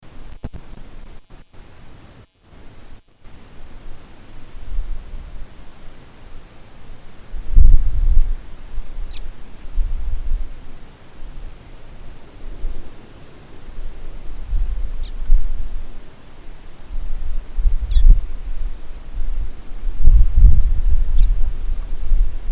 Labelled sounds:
Black-bellied Seedeater (Sporophila melanogaster)
- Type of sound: call
- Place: Bom Jardim da Serra, Santa Catarina, Brazil
- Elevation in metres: 1400
- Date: 2009-12-04